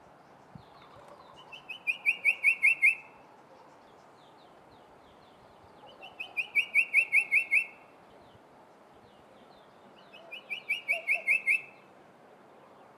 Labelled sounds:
Olive Bushshrike (Chlorophoneus olivaceus)
- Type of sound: song
- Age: adult
- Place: 12 Willeton Road (near Makhanda), Western District, Eastern Cape, South Africa
- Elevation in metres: 600
- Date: 2021-10-02 09:30
- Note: Bird seen foraging through thick bushes and singing while doing so in the early morning in springtime